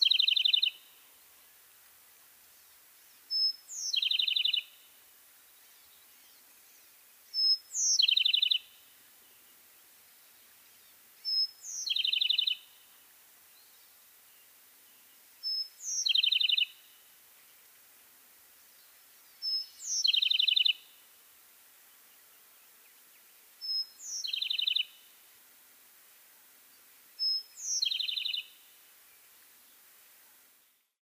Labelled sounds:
Bewick's Wren (Thryomanes bewickii)
- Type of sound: song